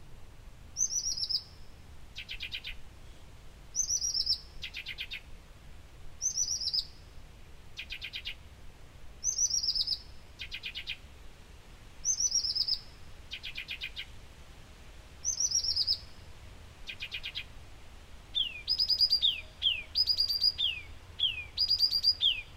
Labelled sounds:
Blyth's Reed Warbler (Acrocephalus dumetorum)
- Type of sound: song